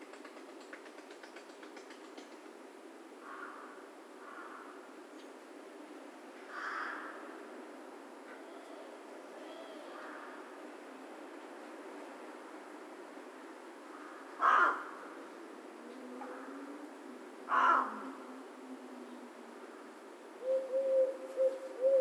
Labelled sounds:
Eurasian Collared Dove (Streptopelia decaocto)
- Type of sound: song